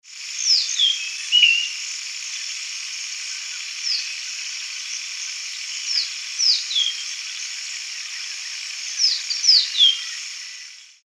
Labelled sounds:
Fawn-breasted Wren (Cantorchilus guarayanus)
- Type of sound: song
- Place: Kamba aka, Alto Paraguay, Paraguay
- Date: 2003-01-09